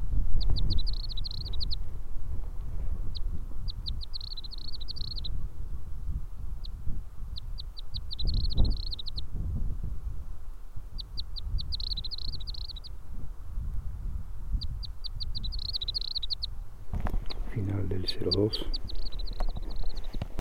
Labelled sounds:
Buff-winged Cinclodes (Cinclodes fuscus)
- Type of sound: song